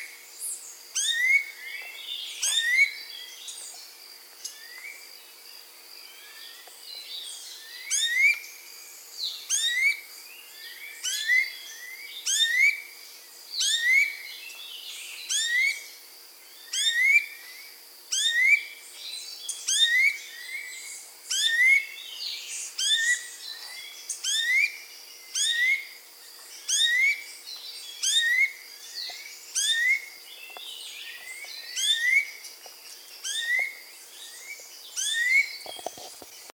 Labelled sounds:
White-throated Thrush (Turdus assimilis)
- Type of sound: call